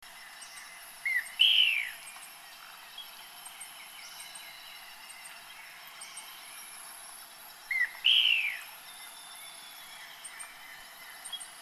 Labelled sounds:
Riparian Antbird (Cercomacroides fuscicauda)
- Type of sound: song
- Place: Purus River, Boca do Acre, State of Amazonas, Brazil
- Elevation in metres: 150
- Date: 2017-06-22 06:30
- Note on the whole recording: FCF02137 - Fonoteca Casa da Floresta